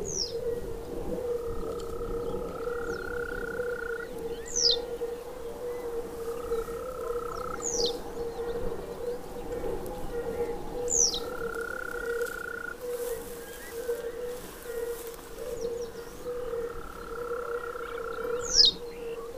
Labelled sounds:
Western Yellow Wagtail (Motacilla flava)
- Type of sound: song